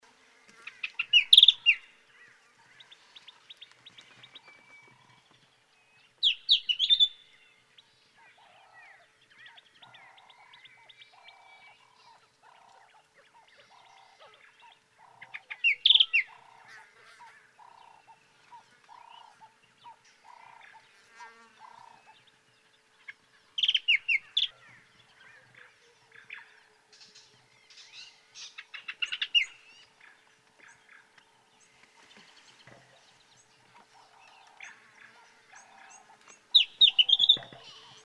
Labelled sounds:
Chestnut-vented Warbler (Curruca subcoerulea)
- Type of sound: song
- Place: Mahango Game reserve, Namibia
- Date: 2016-11-19 8:00